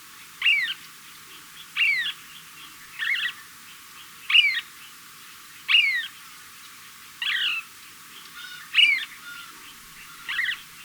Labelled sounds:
Grey Hypocolius (Hypocolius ampelinus)
- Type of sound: call